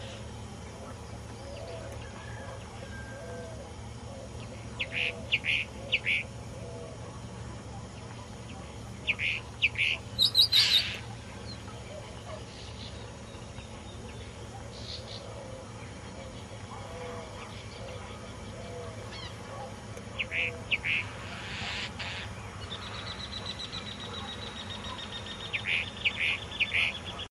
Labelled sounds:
Chalk-browed Mockingbird (Mimus saturninus)
- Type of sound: song